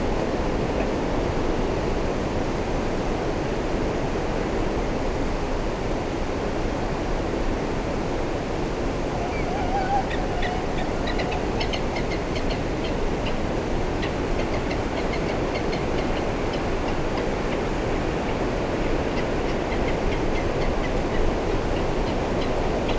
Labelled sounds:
Gyrfalcon (Falco rusticolus)
- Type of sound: song